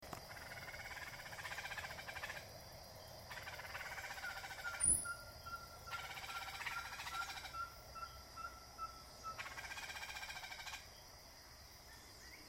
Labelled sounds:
Hoffmann's Woodpecker (Melanerpes hoffmannii)
- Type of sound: call
- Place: Club Campestre Esteli, Esteli, Nicaragua
- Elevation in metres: 822
- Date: 2010-09-14